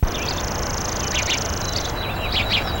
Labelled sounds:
Chipping Sparrow (Spizella passerina)
- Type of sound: song
- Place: Michigan, Monroe County, United States
- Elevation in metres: 185
- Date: 2007-05-07